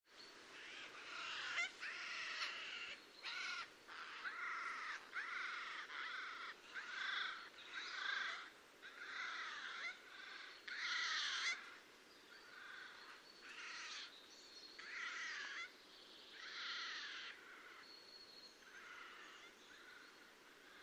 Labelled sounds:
Eurasian Jay (Garrulus glandarius)
- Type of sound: call
- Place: Tivedens National Park, Västergötland, Sweden
- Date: 2008-07-30